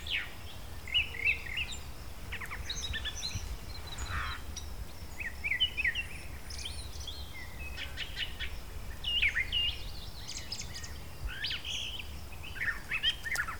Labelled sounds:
Brown Thrasher (Toxostoma rufum)
- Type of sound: song